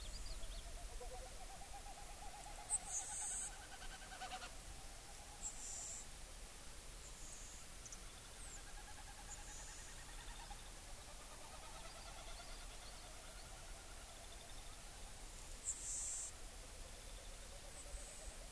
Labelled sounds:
Wilson's Snipe (Gallinago delicata)